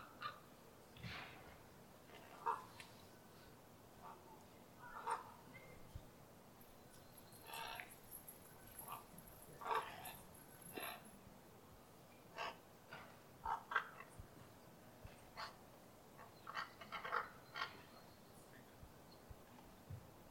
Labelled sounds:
Northern Raven (Corvus corax)
- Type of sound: call